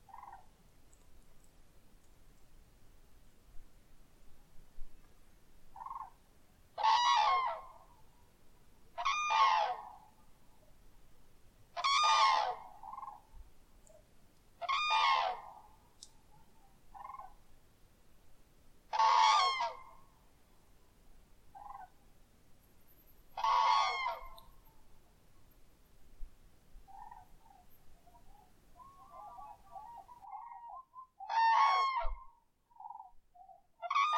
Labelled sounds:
Common Crane (Grus grus)
- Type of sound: call
- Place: Lawki Swamp, Biebrzanski NP, Gmina Trzcianne (near Stójka), moniecki, podlaskie, Poland
- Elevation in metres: 100
- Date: 2015-07-02 04:30